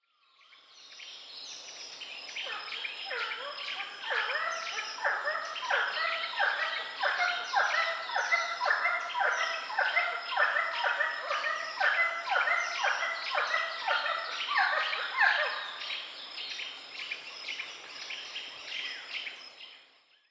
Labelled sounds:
Hornbill Friarbird (Philemon yorki)
- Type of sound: song
- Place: Cook's Hut Camping Area, Iron Range National Park, Queensland, Australia
- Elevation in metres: 40
- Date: 2018-08-28 06:30